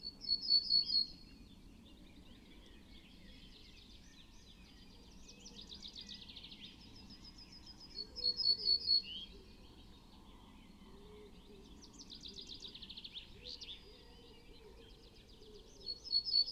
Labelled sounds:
Ortolan Bunting (Emberiza hortulana)
- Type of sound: song